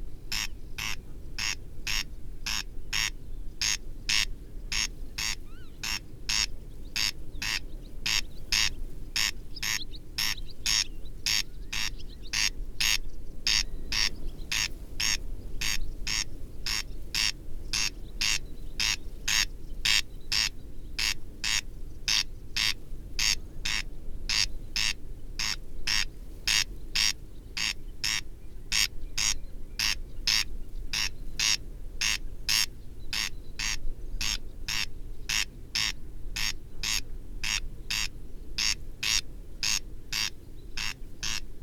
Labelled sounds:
Corn Crake (Crex crex)
- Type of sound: song